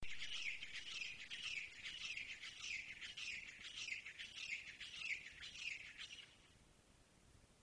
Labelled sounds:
Grey Francolin (Ortygornis pondicerianus)
- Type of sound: song
- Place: New Delhi, South Delhi, Delhi, India
- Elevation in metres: 260
- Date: 2014-01-03 12:30